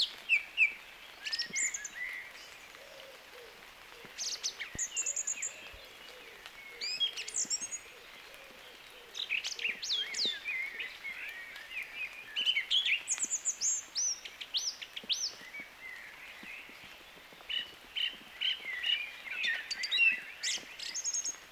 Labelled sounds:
Song Thrush (Turdus philomelos)
- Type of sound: song